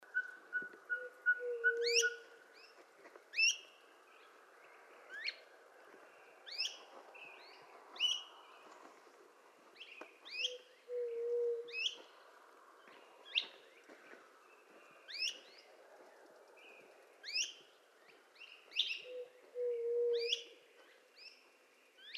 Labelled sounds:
White-tipped Dove (Leptotila verreauxi)
- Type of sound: song
- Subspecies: angelica
- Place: Minas Nuevas, Álamos, Sonora, Mexico
- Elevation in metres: 400
- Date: 2018-05-15 05:02
- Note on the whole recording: song at dawn; not seen; Arroyo Aguamarina; L. v. santiago now = angelica